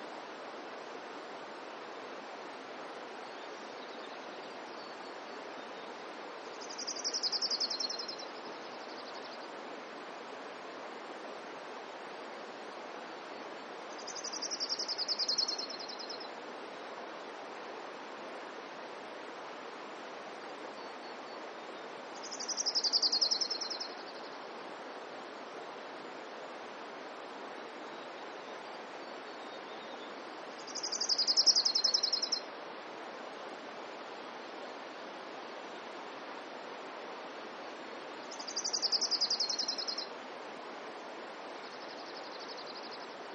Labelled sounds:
Myrtle Warbler (Setophaga coronata)
- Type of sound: song